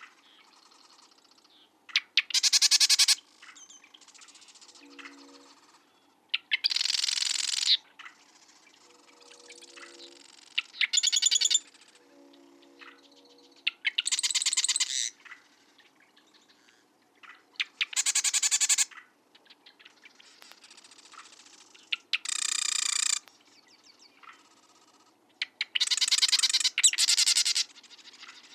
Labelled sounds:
Marsh Wren (Cistothorus palustris)
- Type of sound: song